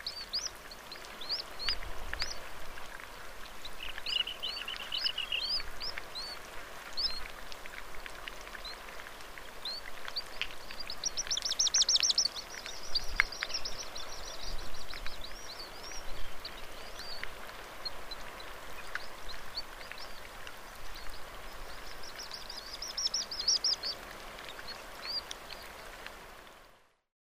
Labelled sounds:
Little Stint (Calidris minuta)
- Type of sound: call